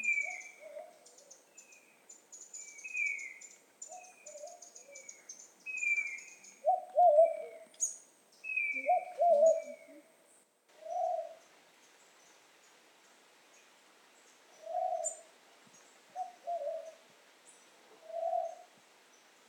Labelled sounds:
Plumbeous Pigeon (Patagioenas plumbea)